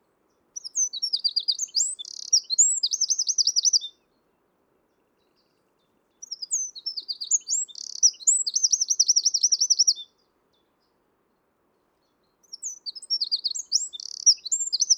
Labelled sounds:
Eurasian Wren (Troglodytes troglodytes)
- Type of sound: song